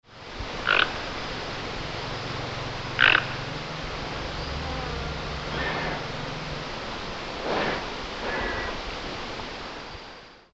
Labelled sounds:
Toco Toucan (Ramphastos toco)
- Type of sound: call
- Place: Acambuco, Tartagal, Salta, Argentina
- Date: 2005-06-10